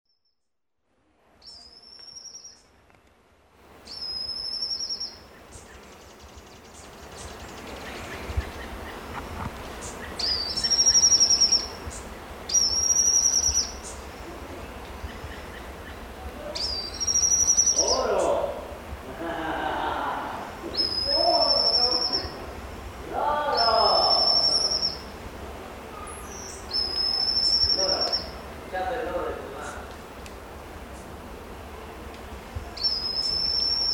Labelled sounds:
White-rumped Hawk (Parabuteo leucorrhous)
- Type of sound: call
- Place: Bosque Cachil, Peru
- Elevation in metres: 2500
- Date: 2010-07-18 08:38
- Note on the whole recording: whistles, natural vocalization